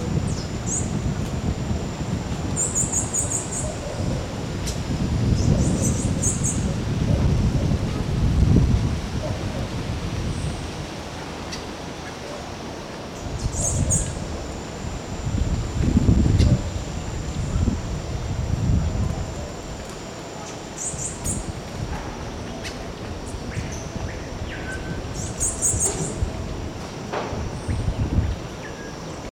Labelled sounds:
Flame-crested Tanager (Loriotus cristatus)
- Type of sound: call